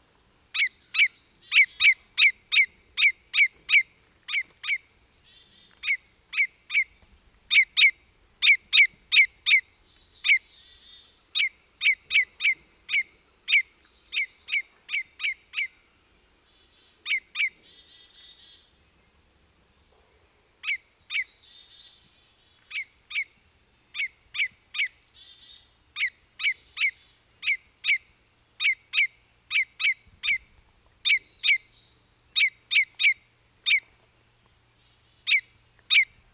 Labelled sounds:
Ruby-crowned Kinglet (Corthylio calendula)